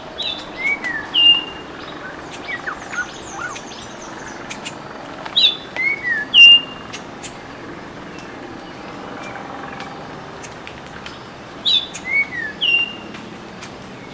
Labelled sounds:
Cinnamon-bellied Saltator (Saltator grandis)
- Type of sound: song